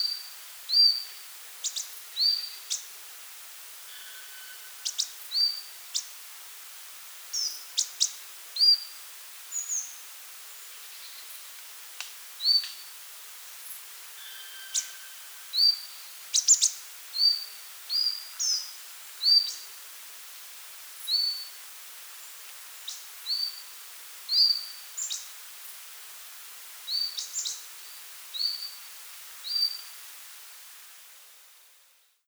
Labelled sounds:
Marsh Tit (Poecile palustris)
- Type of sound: call